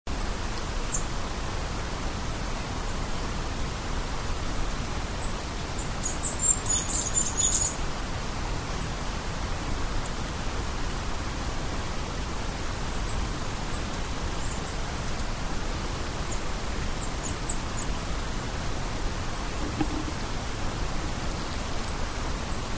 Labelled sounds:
Masked Flowerpiercer (Diglossa cyanea)
- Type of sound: song
- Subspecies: cyanea
- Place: La Libertad, Cañar, Ecuador
- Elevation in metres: 3300
- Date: 2002-08-19 14:40